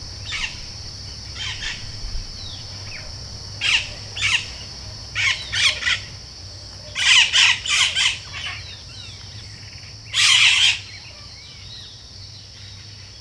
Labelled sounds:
Blue-crowned Parakeet (Thectocercus acuticaudatus)
- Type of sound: alarm call, song
- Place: Carlos Pellegrini, Corrientes, Argentina
- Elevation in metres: 70
- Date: 2017-03-30 08:30